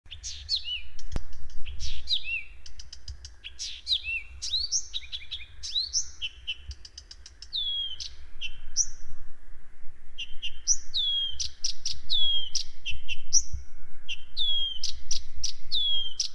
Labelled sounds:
Blyth's Reed Warbler (Acrocephalus dumetorum)
- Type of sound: imitation, song
- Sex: male
- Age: adult
- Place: Vändra, Põhja-Pärnumaa Rural Municipality, Pärnu maakond, Estonia
- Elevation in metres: 40
- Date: 2021-06-18 01:00
- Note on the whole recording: Cleaned audio from self made noise and sometimes shortened pauses. Used Tascam DR-05x to record this with barabol what has Videomic Me mic attached to my Tascam Graveyard area, in a bush, had lots of not lawned grass. Rick the BRW